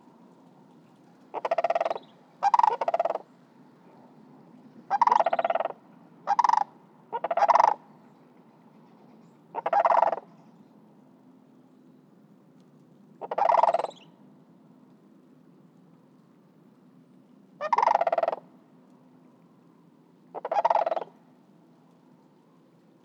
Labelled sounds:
Sandhill Crane (Antigone canadensis)
- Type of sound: call